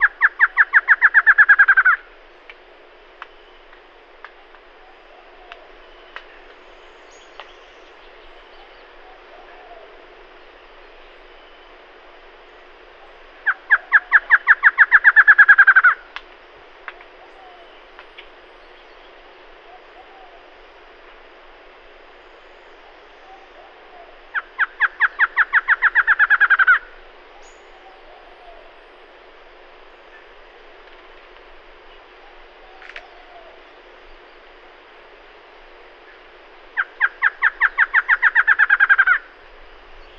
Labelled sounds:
Bar-crested Antshrike (Thamnophilus multistriatus)
- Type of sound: song